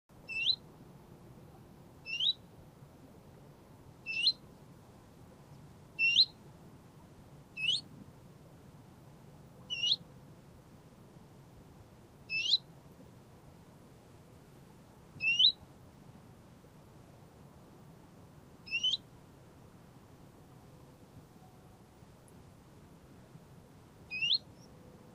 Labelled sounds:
Willow Warbler (Phylloscopus trochilus)
- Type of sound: call
- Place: Oder-Spree (near Spreenhagen), Brandenburg, Germany
- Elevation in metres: 40
- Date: 2016-08-21 06:20